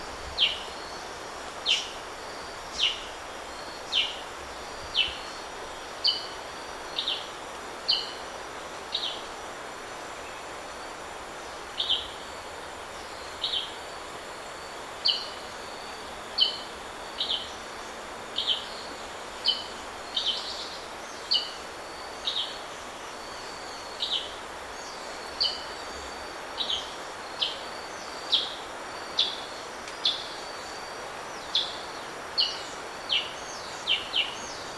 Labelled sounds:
Black-headed Bulbul (Brachypodius melanocephalos)
- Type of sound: call
- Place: Taman Negara, Pahang, Malaysia
- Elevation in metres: 100
- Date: 2013-09-10 16:00